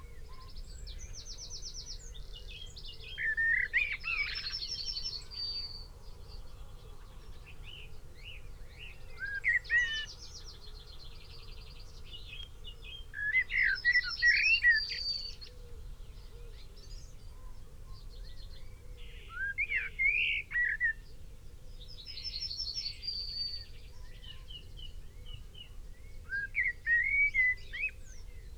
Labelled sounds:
Common Blackbird (Turdus merula)
- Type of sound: song